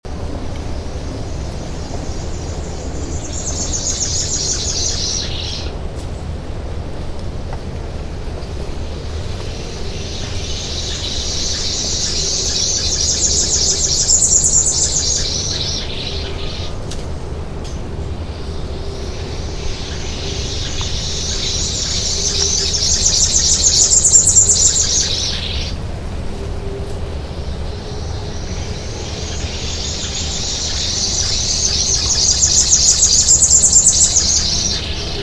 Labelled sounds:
Bananaquit (Coereba flaveola)
- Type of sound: song
- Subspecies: oblita
- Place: Jardín Botánico de San Andrés, Colombia
- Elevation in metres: 30
- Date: 2016-04-19 03:30
- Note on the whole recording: Multiple individuals singing